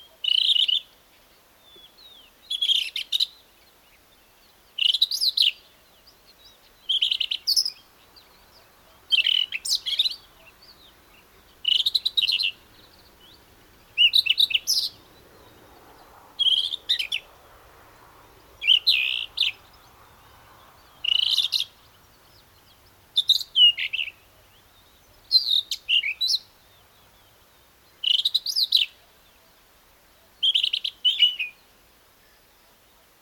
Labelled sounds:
Rufous-tailed Scrub Robin (Cercotrichas galactotes)
- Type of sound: song